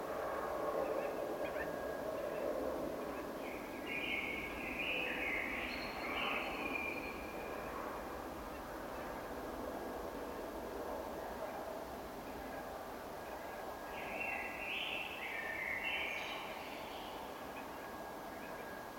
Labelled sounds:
Gull-billed Tern (Gelochelidon nilotica)
- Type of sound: nocturnal flight call
- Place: Burjassot, Valencia, Spain
- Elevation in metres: 40
- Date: 2020-05-02 05:00